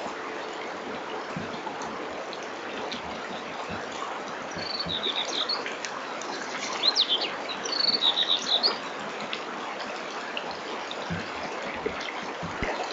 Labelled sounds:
Black Redstart (Phoenicurus ochruros)
- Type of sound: song